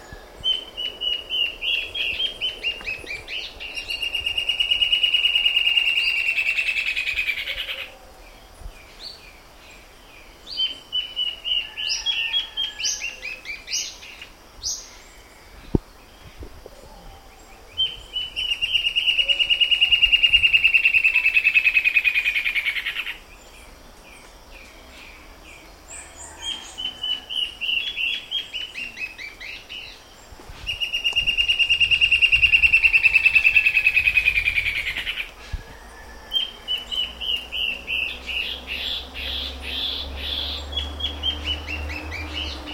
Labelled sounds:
White-browed Antbird (Myrmoborus leucophrys)
- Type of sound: song?